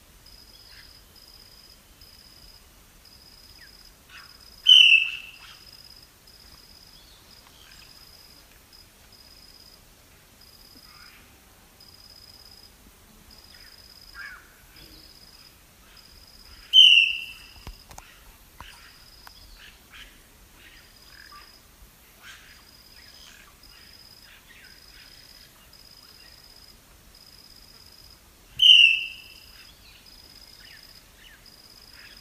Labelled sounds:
Brown Tinamou (Crypturellus obsoletus)
- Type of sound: call